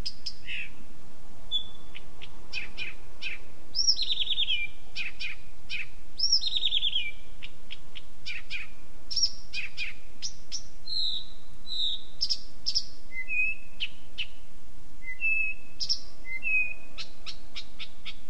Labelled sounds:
Blyth's Reed Warbler (Acrocephalus dumetorum)
- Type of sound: song